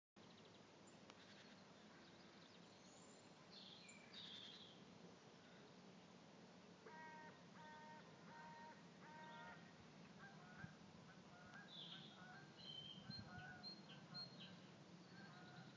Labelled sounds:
Carrion Crow (Corvus corone)
- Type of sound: call
- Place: Rutland, England, United Kingdom
- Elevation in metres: 160
- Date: 2019-02-06 09:25
- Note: Unmodified recording of one of two birds calling from treetop